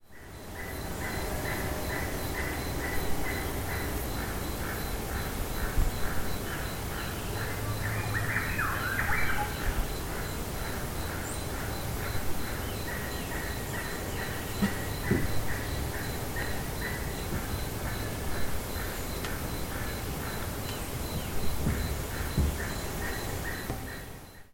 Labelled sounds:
White-throated Toucanet (Aulacorhynchus albivitta)
- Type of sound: call
- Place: El Aserradero - Unknown road, Santa Rosa de Cabal, Risaralda, Colombia
- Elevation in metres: 2100
- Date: 2018-09-06 11:00